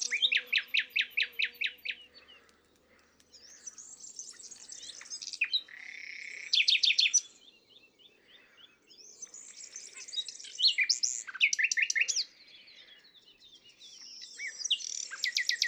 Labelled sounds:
Common Nightingale (Luscinia megarhynchos)
- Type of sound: song